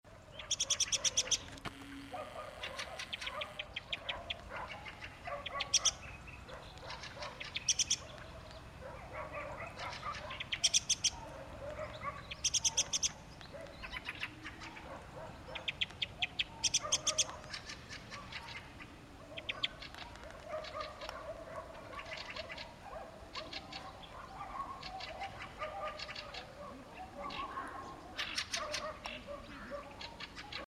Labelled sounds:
Fieldfare (Turdus pilaris)
- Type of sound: song
- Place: Toky, Pidvolochys'kyi district, Ternopil's'ka oblast, Ukraine
- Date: 2014-03-26